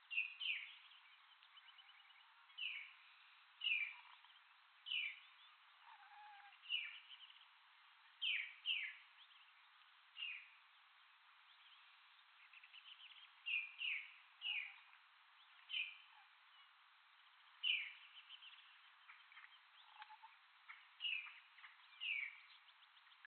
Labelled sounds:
Cuban Blackbird (Ptiloxena atroviolacea)
- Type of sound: call